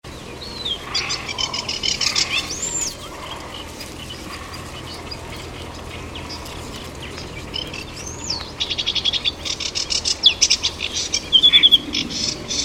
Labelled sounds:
Sedge Warbler (Acrocephalus schoenobaenus)
- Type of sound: song
- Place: Iseo, Provincia di Brescia, Lombardia, Italy
- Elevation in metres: 190
- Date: 2016-05-02 07:45